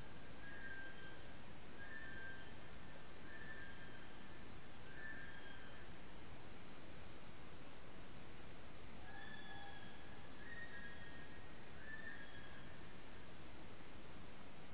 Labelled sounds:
North Island Brown Kiwi (Apteryx mantelli)
- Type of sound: call